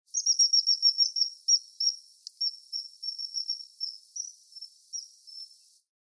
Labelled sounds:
Common Kingfisher (Alcedo atthis)
- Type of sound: flight call
- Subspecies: atthis
- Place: Powiat bełchatowski, województwo łódzkie, Poland
- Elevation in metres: 200
- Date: 2020-08-20 18:00